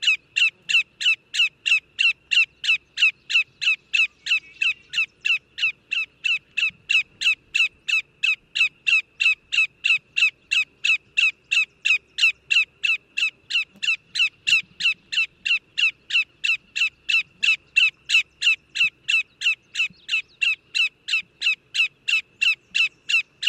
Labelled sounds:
Greater Yellowlegs (Tringa melanoleuca)
- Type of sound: alarm call